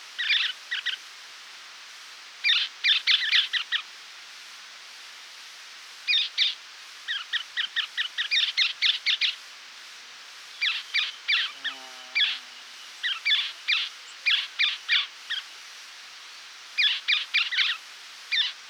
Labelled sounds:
Rusty-backed Antwren (Formicivora rufa)